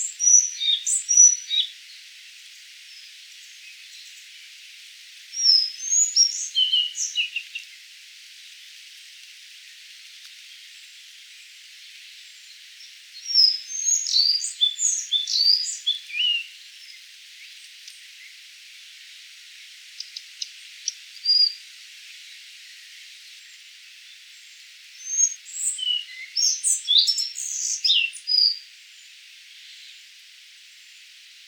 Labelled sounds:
Collared Flycatcher (Ficedula albicollis)